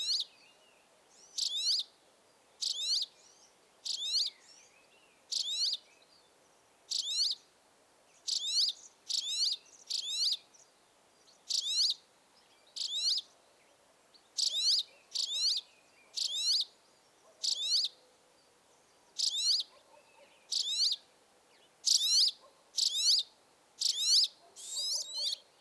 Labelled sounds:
Rock Sparrow (Petronia petronia)